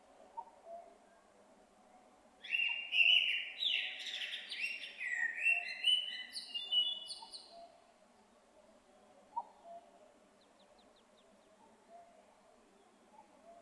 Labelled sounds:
Common Cuckoo (Cuculus canorus)